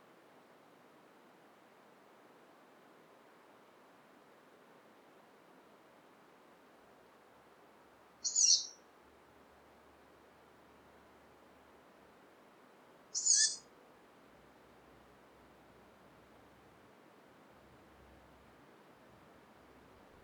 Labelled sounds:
Tawny Owl (Strix aluco)
- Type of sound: begging call